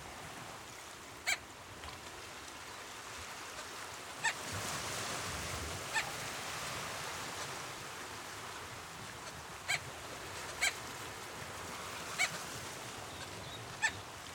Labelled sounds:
Bridled Tern (Onychoprion anaethetus)
- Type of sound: call